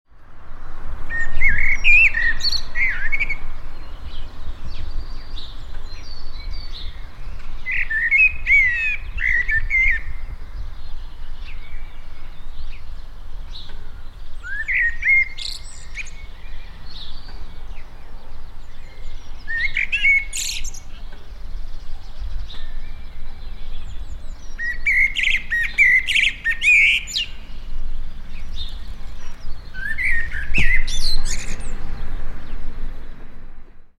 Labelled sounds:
Common Blackbird (Turdus merula)
- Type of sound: song
- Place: Margencel, Jouvernex (Haute-Savoie), France
- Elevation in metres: 460
- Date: 2013-05-05